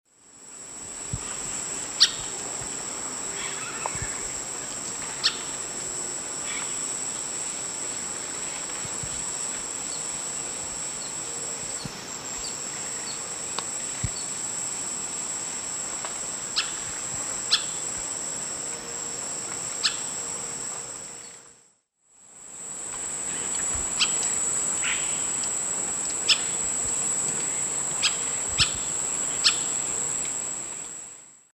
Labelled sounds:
Little Woodpecker (Veniliornis passerinus)
- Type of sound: call
- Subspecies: agilis
- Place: Orellana: 'Maxus' road km 20, Ecuador
- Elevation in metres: 250